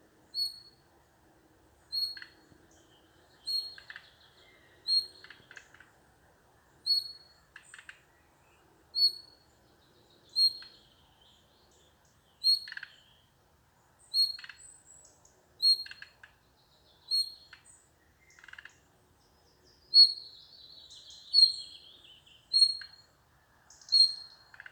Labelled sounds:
Thrush Nightingale (Luscinia luscinia)
- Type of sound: alarm call